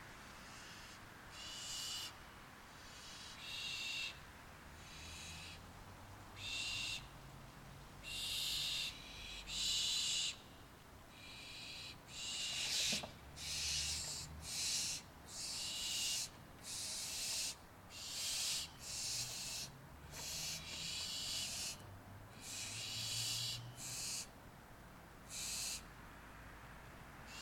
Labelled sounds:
Western Barn Owl (Tyto alba)
- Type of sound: begging call